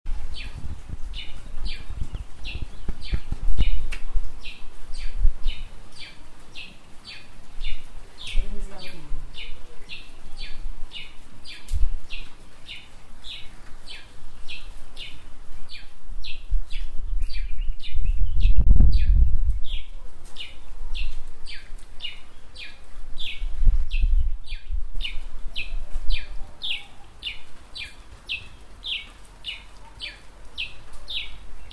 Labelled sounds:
Northern Grey-headed Sparrow (Passer griseus)
- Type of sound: call
- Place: Busiro (near Kajjansi), Wakiso, Central Region, Uganda
- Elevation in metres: 1200
- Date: 2014-04-04 10:00